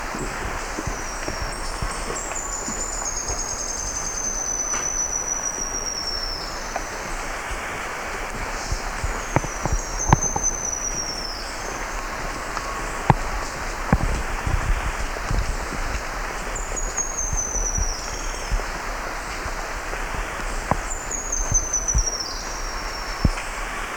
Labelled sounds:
Tepui Spinetail (Cranioleuca demissa)
- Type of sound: Song
- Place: La Escalera, Sierra de Lema, Bolívar, Venezuela
- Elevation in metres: 1300
- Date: 1994-07-13
- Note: Rushing creek in background